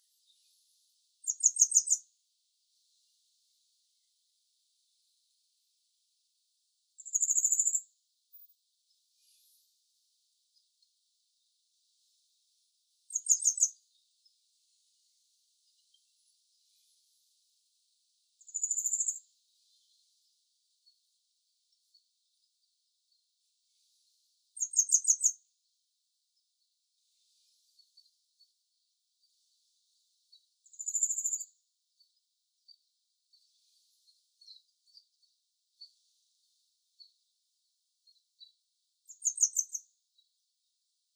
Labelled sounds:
Grey Wagtail (Motacilla cinerea)
- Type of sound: song
- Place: Dahme-Spreewald (near Königs Wusterhausen), Brandenburg, Germany
- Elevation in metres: 40
- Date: 2020-06-16 08:32